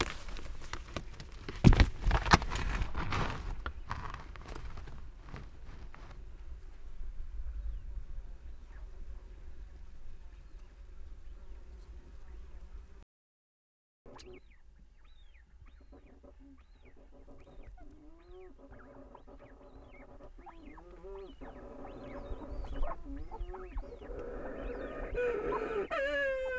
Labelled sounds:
Balearic Shearwater (Puffinus mauretanicus)